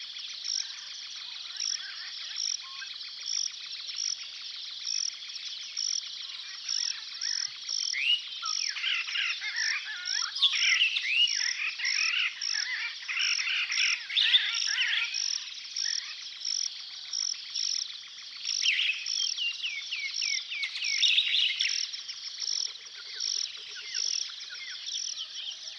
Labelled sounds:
Hildebrandt's Starling (Lamprotornis hildebrandti)
- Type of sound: song